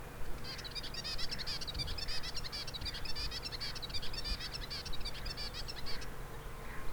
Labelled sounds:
Scarlet-bellied Mountain Tanager (Anisognathus igniventris)
- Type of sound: song
- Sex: male
- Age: adult
- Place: Reserva Guaquira, Vereda Pueblo Nuevo, Ubaque, Cundinamarca, Colombia
- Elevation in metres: 2800
- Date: 2020-01-06 06:30
- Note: Male seen and heard in forest edge, near to cultivation in a place with early succession